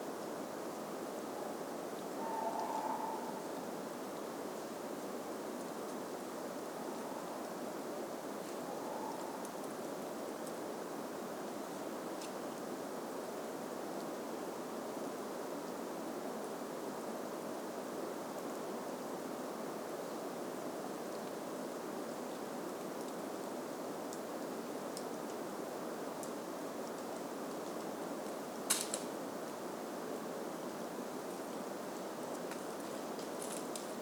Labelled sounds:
Tawny Owl (Strix aluco)
- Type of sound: song